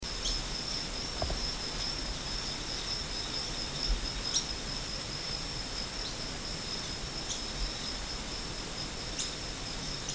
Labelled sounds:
Bahia Tyrannulet (Phylloscartes beckeri)
- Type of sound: call
- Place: Santa Catarina; Serra do Javi, Brazil
- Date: 2004-02-27
- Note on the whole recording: Previously published on AVoCet as AV10288. Certainty: 100%. ID determined by: not specifically indicated; recordist normally sees birds recorded and indicates if any question; matches XC cuts. GPS: Cotinga 24 (2005): 45_54